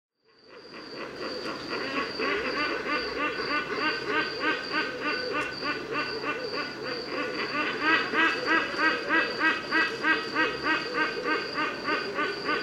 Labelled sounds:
Silvery-cheeked Hornbill (Bycanistes brevis)
- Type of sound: call
- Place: Negash lodge, Ethiopia
- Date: 2015-12-21 6:00